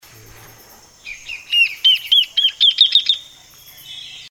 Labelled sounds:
Dusky Antbird (Cercomacroides tyrannina)
- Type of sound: call, song
- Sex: female
- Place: Solano, Caquetá, Colombia
- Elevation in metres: 200
- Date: 2020-12-10 11:30